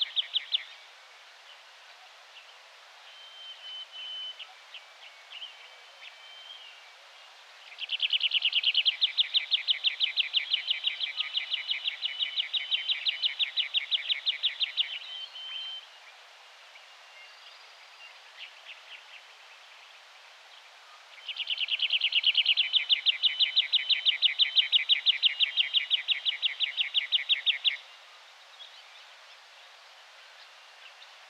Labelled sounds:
White-winged Triller (Lalage tricolor)
- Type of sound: song